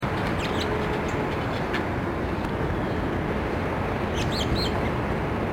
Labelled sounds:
American Robin (Turdus migratorius)
- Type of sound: call
- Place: Central Park, New York city, USA, United States
- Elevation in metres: 20
- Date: 2019-10-21 10:00
- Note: A bird calling from the top of a tree and then flying away